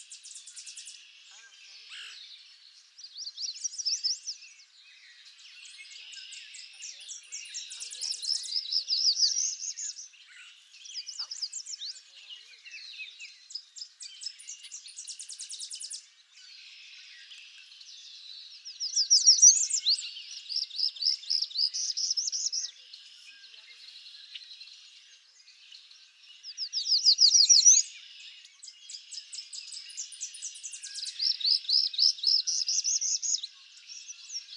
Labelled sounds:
American Redstart (Setophaga ruticilla)
- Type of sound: song